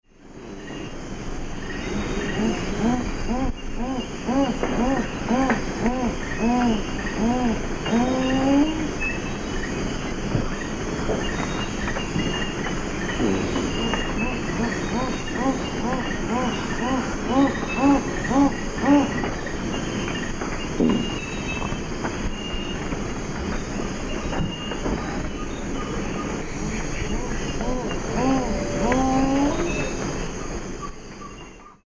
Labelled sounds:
Rufescent Tiger Heron (Tigrisoma lineatum)
- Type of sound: song
- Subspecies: lineatum
- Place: Sucumbíos: 'Sacha Lodge', n bank Río Napo, Ecuador
- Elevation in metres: 220